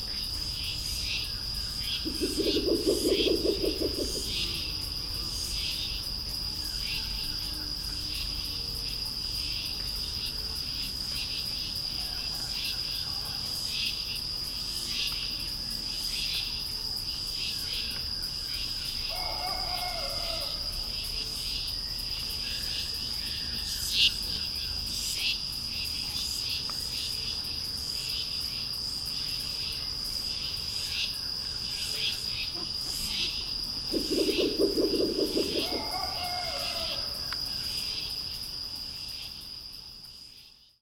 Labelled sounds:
Spectacled Owl (Pulsatrix perspicillata)
- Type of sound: song